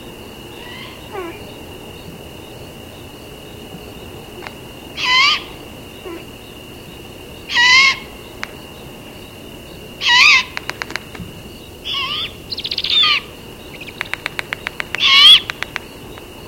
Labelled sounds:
Great Horned Owl (Bubo virginianus)
- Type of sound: call